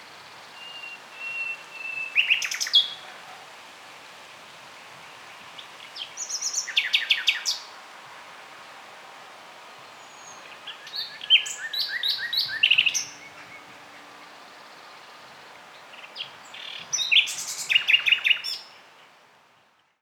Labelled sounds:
Common Nightingale (Luscinia megarhynchos)
- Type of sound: song